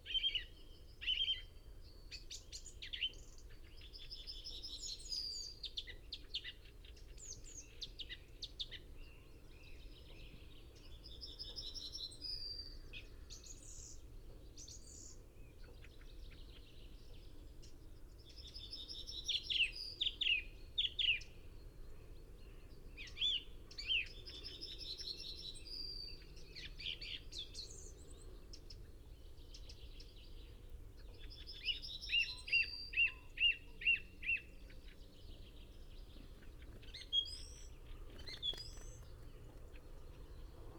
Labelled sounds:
Song Thrush (Turdus philomelos)
- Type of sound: song